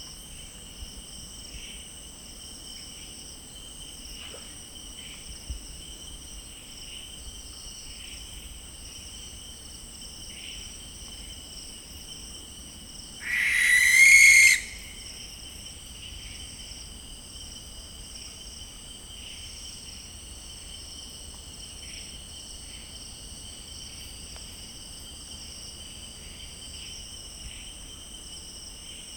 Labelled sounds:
Western Barn Owl (Tyto alba)
- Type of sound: call